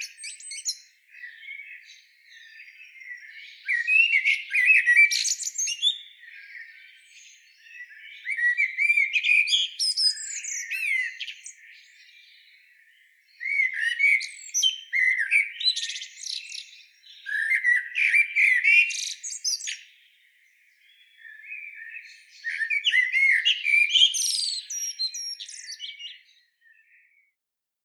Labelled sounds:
Common Blackbird (Turdus merula)
- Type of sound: song